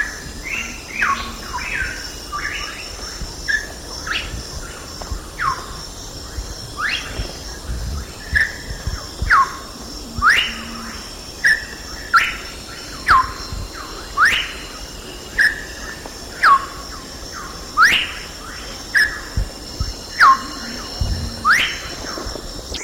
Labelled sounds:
Northern Variable Pitohui (Pitohui kirhocephalus)
- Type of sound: song